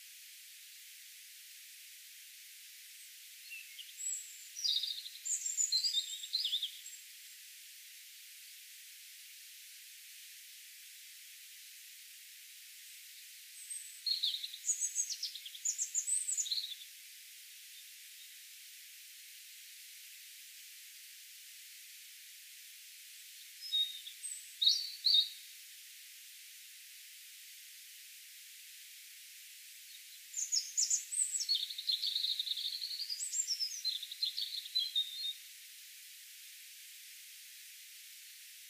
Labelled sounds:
European Robin (Erithacus rubecula)
- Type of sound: song